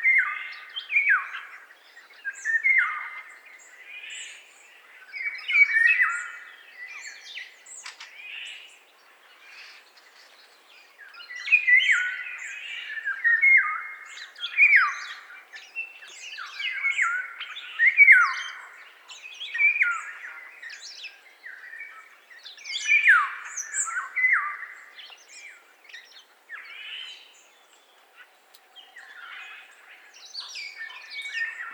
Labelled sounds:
Eurasian Golden Oriole (Oriolus oriolus)